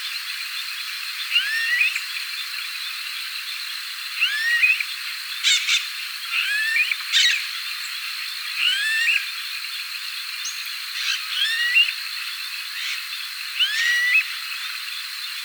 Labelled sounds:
Smooth-billed Ani (Crotophaga ani)
- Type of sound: song